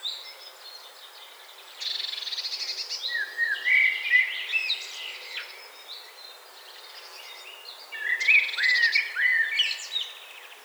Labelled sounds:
Common Blackbird (Turdus merula)
- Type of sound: song